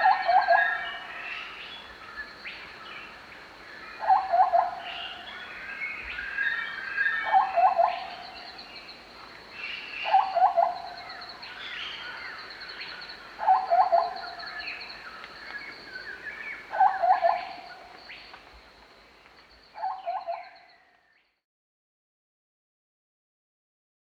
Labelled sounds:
Large Scimitar Babbler (Erythrogenys hypoleucos)
- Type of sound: song